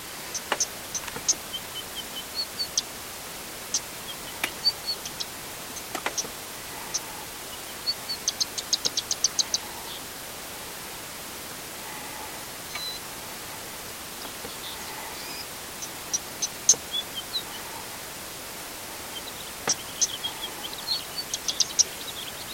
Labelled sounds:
Cloud Cisticola (Cisticola textrix)
- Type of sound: call
- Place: Cradock, Stormberg District, Eastern Cape, South Africa
- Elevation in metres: 1200
- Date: 2017-09-09 10:00